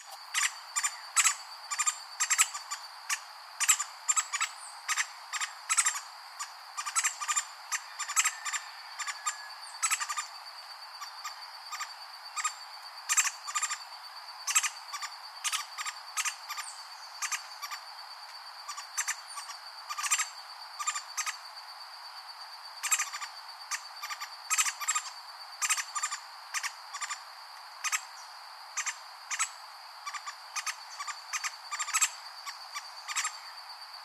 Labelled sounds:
Guayaquil Woodpecker (Campephilus gayaquilensis)
- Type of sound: call
- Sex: male
- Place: Mindo, Pichincha, Ecuador
- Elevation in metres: 1500
- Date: 2015-03-01 08:30